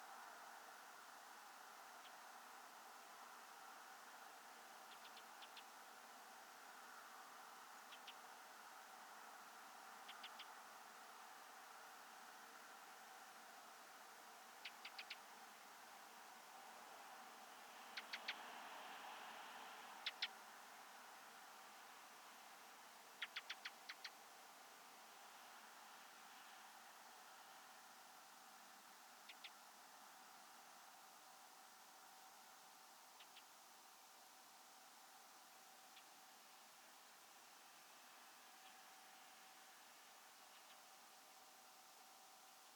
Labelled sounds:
Ring Ouzel (Turdus torquatus)
- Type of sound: nocturnal flight call
- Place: Panazol, Haute-Vienne, Nouvelle-Aquitaine, France
- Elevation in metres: 300
- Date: 2020-10-17 04:50